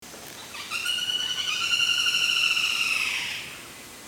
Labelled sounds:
Black-rumped Flameback (Dinopium benghalense)
- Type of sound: call
- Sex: female, male
- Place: Yeoor hills, Thane, Maharashtra, India
- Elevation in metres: 120
- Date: 2015-05-23 08:53